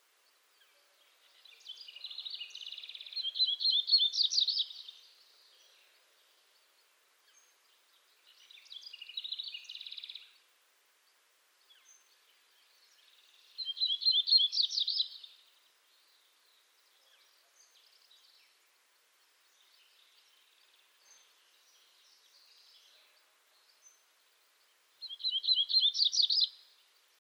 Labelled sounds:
Audubon's Warbler (Setophaga auduboni)
- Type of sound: song